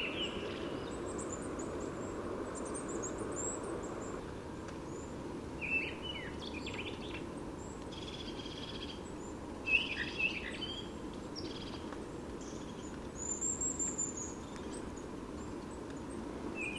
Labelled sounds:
Mistle Thrush (Turdus viscivorus)